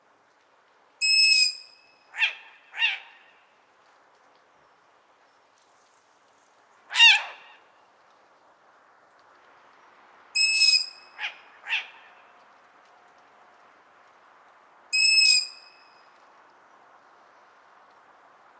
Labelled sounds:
Long-eared Owl (Asio otus)
- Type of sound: alarm call, begging call, flight call
- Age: adult, juvenile
- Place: Obernai, Bas-Rhin, Grand Est, France
- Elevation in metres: 170
- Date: 2021-05-23 22:00